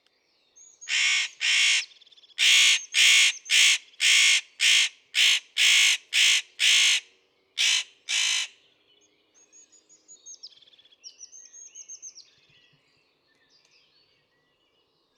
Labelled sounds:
Spotted Nutcracker (Nucifraga caryocatactes)